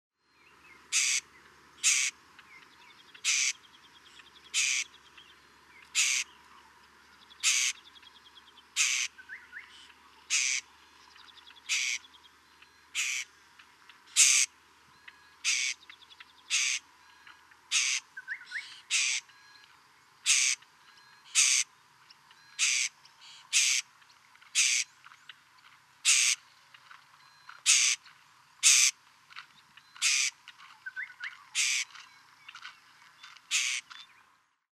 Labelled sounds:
Rattling Cisticola (Cisticola chiniana)
- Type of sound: call
- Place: South of Yabello, Ethiopia
- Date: 2015-12-15 18:30
- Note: ID certainty 80%. Cisticola seen